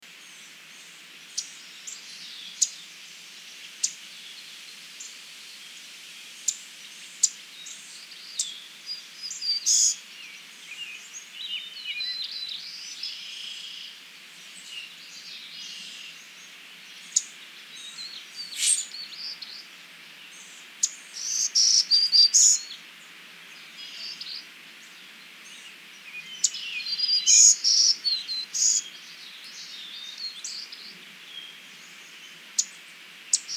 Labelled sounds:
Black-throated Green Warbler (Setophaga virens)
- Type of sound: call, song
- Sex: male
- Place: Montrose Point Bird Sanctuary, Chicago, Cook County, Illinois, United States
- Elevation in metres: 180
- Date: 2017-05-20 07:49